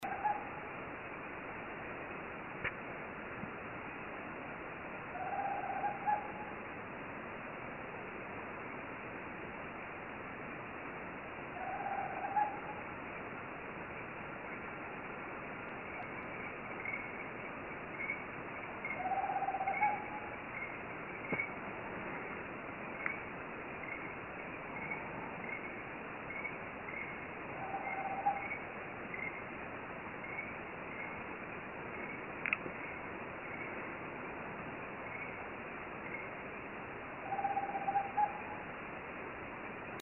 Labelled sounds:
Tropical Screech Owl (Megascops choliba)
- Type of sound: song
- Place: Pedro Luro-Villarino-Buenos Aires, Argentina
- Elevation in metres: 10
- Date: 2014-12-17 03:00
- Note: Grabada en el casco del Establecimiento Marahue, con arboledas de Pinos, Eucaliptus, Acacia visco, Sauces, Higueras, Aguaribay y Ceibos